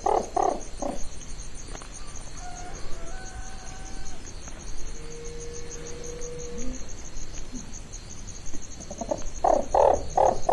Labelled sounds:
Chaco Owl (Strix chacoensis)
- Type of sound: song